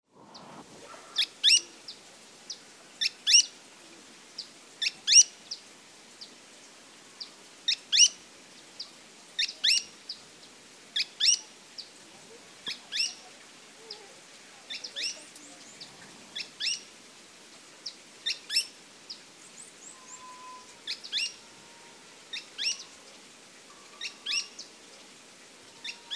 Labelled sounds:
Azara's Spinetail (Synallaxis azarae)
- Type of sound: song
- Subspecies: ochracea
- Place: Lagunas de Manú, Saraguro, Loja, Ecuador
- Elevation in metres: 3400
- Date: 2013-11-07 09:30